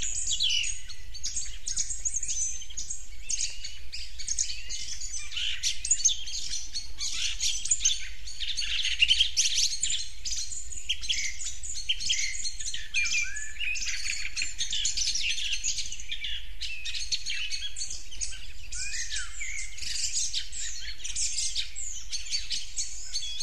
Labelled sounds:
Song Thrush (Turdus philomelos)
- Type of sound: song